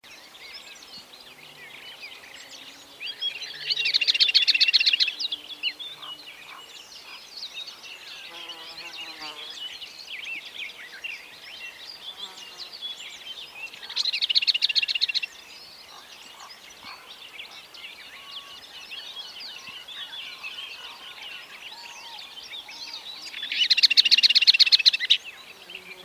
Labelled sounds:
Lesser Whitethroat (Curruca curruca)
- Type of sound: song
- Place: Way N of "Schwedter Querfahrt" from Lock to Oder, Germany
- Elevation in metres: 0
- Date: 2021-05-16 09:59